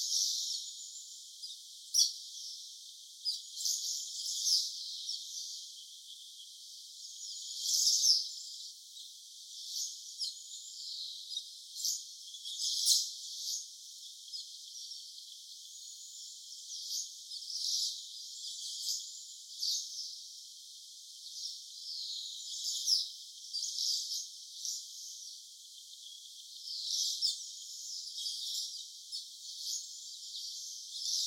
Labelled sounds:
Mascarene Martin (Phedina borbonica)
- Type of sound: flight call